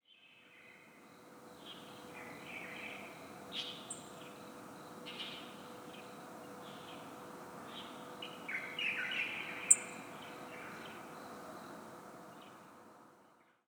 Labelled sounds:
Yellow-browed Bunting (Emberiza chrysophrys)
- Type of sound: call, flight call
- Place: Tianlin Community, Shanghai, China
- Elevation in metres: 10
- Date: 2022-11-08 06:05